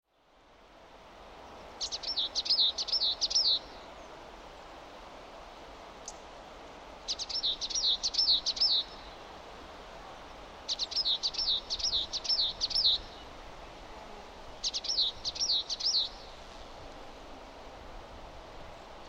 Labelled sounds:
Common Waxbill (Estrilda astrild)
- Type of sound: call, song
- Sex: male
- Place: Lagoa de San Pedro ( Porto do Son), A Coruña, Galicia, Spain
- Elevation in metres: 10
- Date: 2022-09-17 13:00
- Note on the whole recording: Song of a male perched on a willow and calls of a group